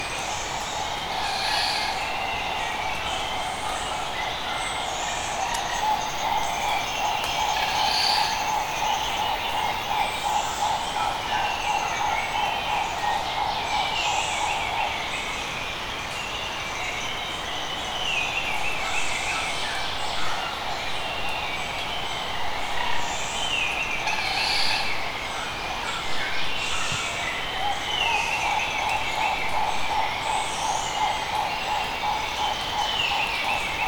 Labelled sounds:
Livingstone's Turaco (Tauraco livingstonii)
- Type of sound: song
- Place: Vikongwa camp and general area, Ndundulu, Udzungwa Mts, Tanzania
- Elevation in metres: 1375
- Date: 2018-11-01 05:40
- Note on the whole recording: Volume increase